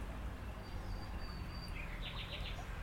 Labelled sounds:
Common Nightingale (Luscinia megarhynchos)
- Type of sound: song
- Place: Tarragonès (near Salou), Tarragona, Catalunya, Spain
- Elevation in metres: 10
- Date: 2020-06-24 09:30